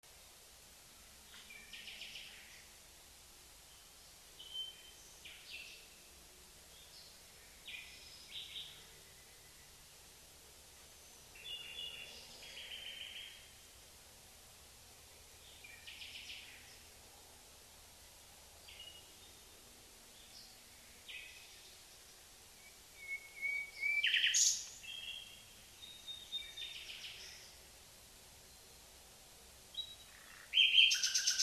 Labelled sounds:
Common Nightingale (Luscinia megarhynchos)
- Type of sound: song
- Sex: male
- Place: arroyo algarbe, hinojos, huelva, andalucía, Spain
- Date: 2016-05-28